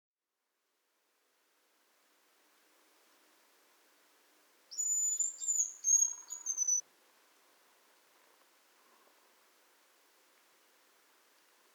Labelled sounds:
Hazel Grouse (Tetrastes bonasia)
- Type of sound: call, song
- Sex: female, male
- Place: Tivedens National Park, Västergötland, Sweden
- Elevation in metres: 170
- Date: 2016-03-13 07:11
- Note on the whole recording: Note the faint sound in the background that sounds like a Porzana Porzana. Probably the female who respond. The same recording as XC343469 but upp 6dB